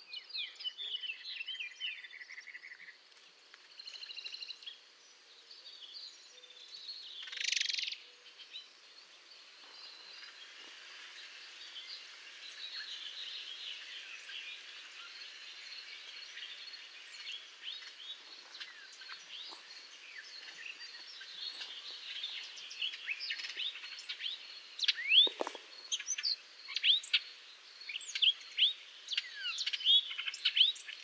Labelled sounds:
Hooded Oriole (Icterus cucullatus)